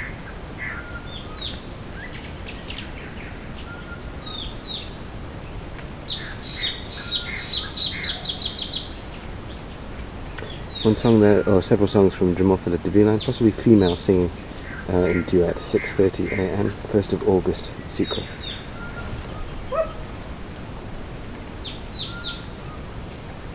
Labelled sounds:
Striated Antbird (Drymophila devillei)
- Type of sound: song